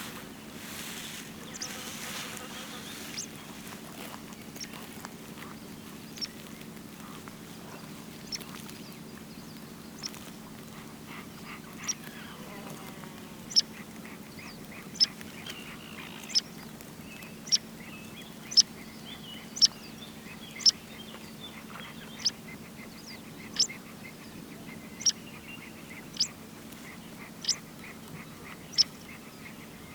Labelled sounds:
White Wagtail (Motacilla alba)
- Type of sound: call